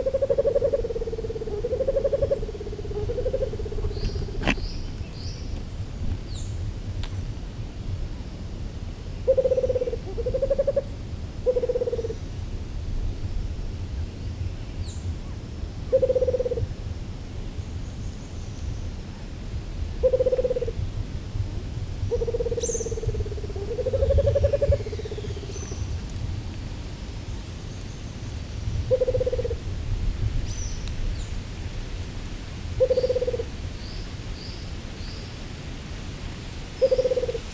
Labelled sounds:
Rufous-capped Motmot (Baryphthengus ruficapillus)
- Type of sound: song